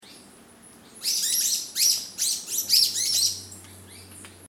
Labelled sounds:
Golden-crowned Flycatcher (Myiodynastes chrysocephalus)
- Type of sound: song
- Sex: female, male
- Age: adult
- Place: Mindo, Pichincha, Ecuador
- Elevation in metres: 2050
- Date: 2020-03-08 07:30